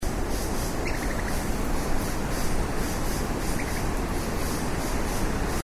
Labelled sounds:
Ashy Woodpecker (Mulleripicus fulvus)
- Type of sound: call
- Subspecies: fulvus
- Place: Sulawesi: Tangkoko lowlands, Indonesia
- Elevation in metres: 5
- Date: 2011-08-26 07:00